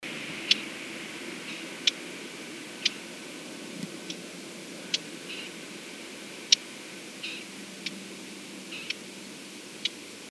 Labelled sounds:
Eurasian Reed Warbler (Acrocephalus scirpaceus)
- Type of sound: call
- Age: adult, juvenile
- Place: Gmina Pułtusk (near Pultusk), Pułtusk County, Masovian Voivodeship, Poland
- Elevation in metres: 80
- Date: 2013-07-03 5:10
- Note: adult, and in the background chicks in the nest